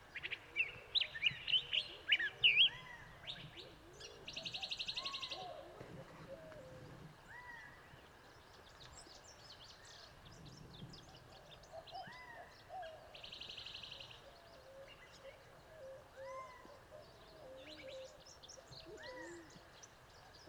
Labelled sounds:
Curve-billed Thrasher (Toxostoma curvirostre)